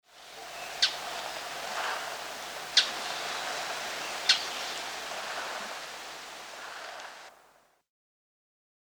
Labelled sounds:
Mountain Shrike (Lanius validirostris)
- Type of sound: call
- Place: Mount Polis, Luzon, Philippines